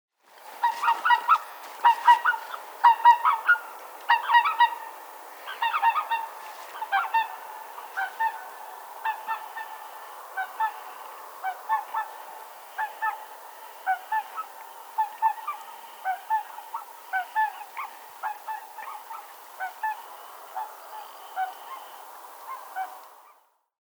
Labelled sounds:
Whooper Swan (Cygnus cygnus)
- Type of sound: flight call
- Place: Stange, Hedmark, Norway
- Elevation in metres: 150
- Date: 2017-04-14 12:35